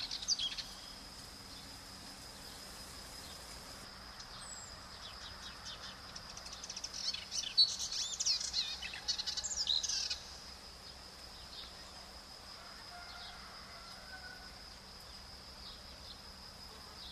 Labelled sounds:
Melodious Warbler (Hippolais polyglotta)
- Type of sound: song